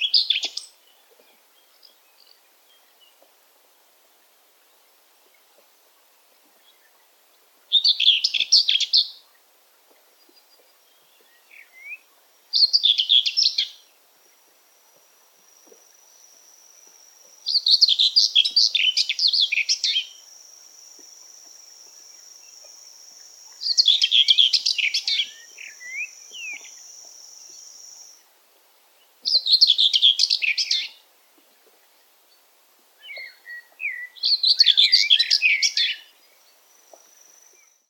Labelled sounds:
Common Whitethroat (Curruca communis)
- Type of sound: song